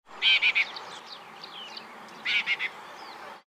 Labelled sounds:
Cape Robin-Chat (Cossypha caffra)
- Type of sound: call
- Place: Kirstenbosch Botanical Garden, Cape Town, Western Cape, South Africa
- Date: 2017-10-02 10:00